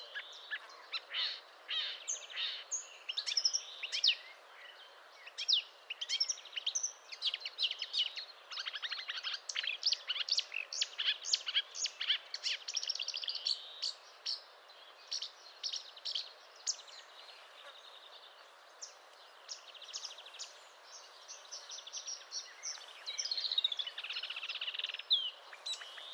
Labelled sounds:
Marsh Warbler (Acrocephalus palustris)
- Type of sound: song